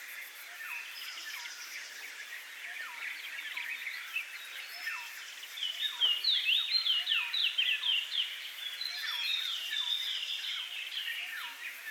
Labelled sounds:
Green White-eye (Zosterops stuhlmanni)
- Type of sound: song
- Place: Rubanda, Kabale, Western Region, Uganda
- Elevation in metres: 2400
- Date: 2015-02-26 05:55
- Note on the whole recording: Habitat: garden, fields